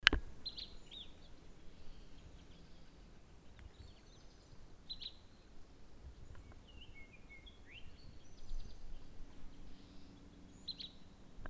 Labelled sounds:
Buff-breasted Flycatcher (Empidonax fulvifrons)
- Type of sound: call
- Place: Hunter Canyon, Cochise County, Arizona, United States
- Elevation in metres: 1900
- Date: 2016-07-14 09:00